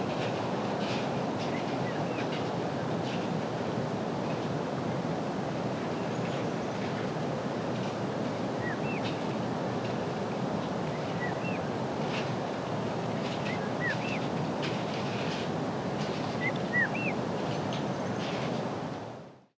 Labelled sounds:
Black-headed Shrike-babbler (Pteruthius rufiventer)
- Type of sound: song